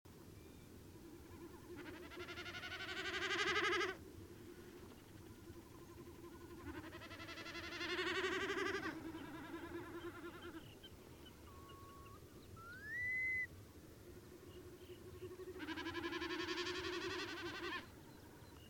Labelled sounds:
Common Snipe (Gallinago gallinago)
- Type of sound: winnowing sound
- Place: Stöng, Mývatn, Iceland
- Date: 2011-05-31 18:34